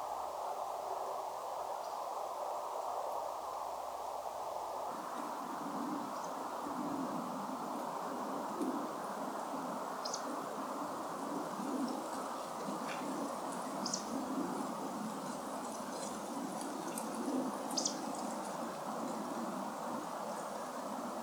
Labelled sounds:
Eurasian Woodcock (Scolopax rusticola)